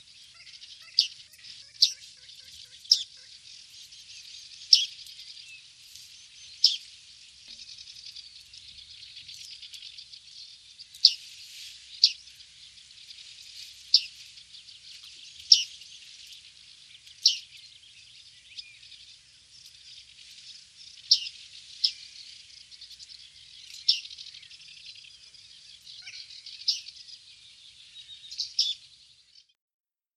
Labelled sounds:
Bearded Reedling (Panurus biarmicus)
- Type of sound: call
- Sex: female
- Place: Vanhankaupunginlahti, Helsinki, Uusimaa, Finland
- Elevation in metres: 0
- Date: 2020-05-19 20:05
- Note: I tried to remove some Little Crake from foreground to background